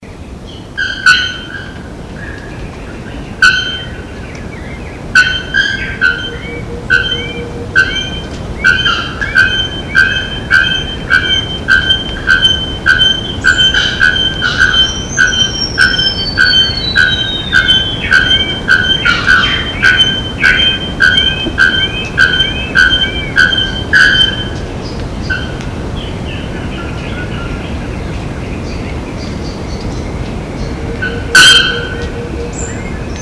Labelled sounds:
Bare-throated Bellbird (Procnias nudicollis)
- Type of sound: song
- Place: Hotel Donati, Itatiaia NP, Rio de Janeiro state, Brazil
- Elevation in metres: 950
- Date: 1995-10-08